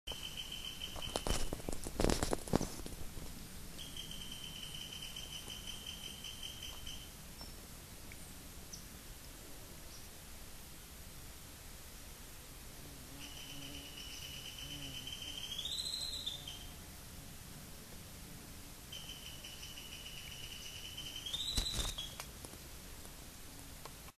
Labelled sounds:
Scale-crested Pygmy Tyrant (Lophotriccus pileatus)
- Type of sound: song
- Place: El Talisman, San Vicente, Yariguies, Santander, Colombia
- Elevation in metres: 2000